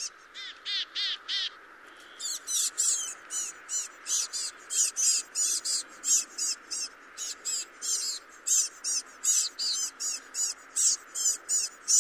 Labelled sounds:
Grey-headed Chickadee (Poecile cinctus)
- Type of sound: call